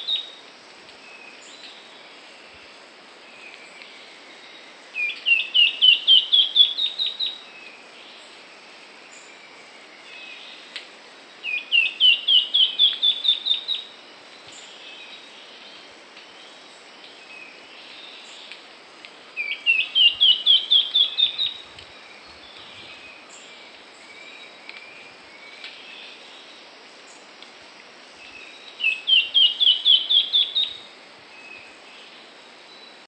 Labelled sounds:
Long-winged Antwren (Myrmotherula longipennis)
- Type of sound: song